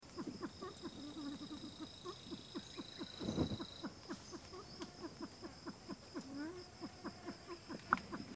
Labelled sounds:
Kalij Pheasant (Lophura leucomelanos)
- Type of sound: call
- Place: Kaeng Krachan National Park, Thailand
- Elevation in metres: 100
- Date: 2017-03-13 09:30
- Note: Male and female came together. Male was calling when ate the grain